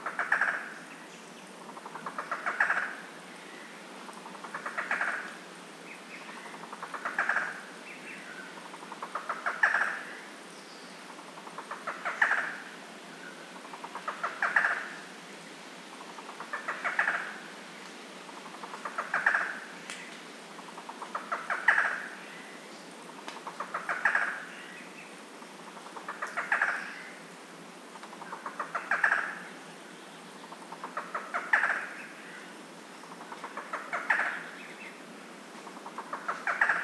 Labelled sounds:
Barred Forest Falcon (Micrastur ruficollis)